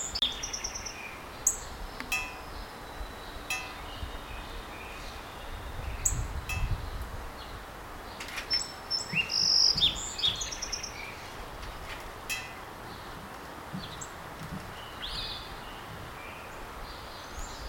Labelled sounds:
Song Sparrow (Melospiza melodia)
- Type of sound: song